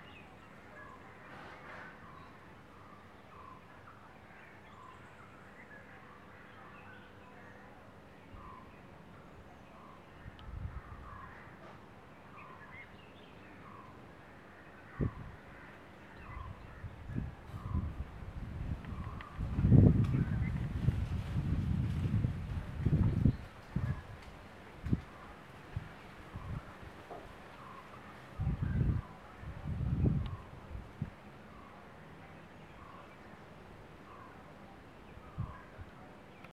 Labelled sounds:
Crested Serpent Eagle (Spilornis cheela)
- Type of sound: call